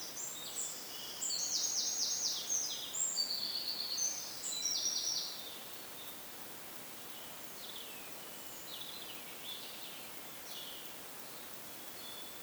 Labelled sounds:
Eurasian Wren (Troglodytes troglodytes)
- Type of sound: song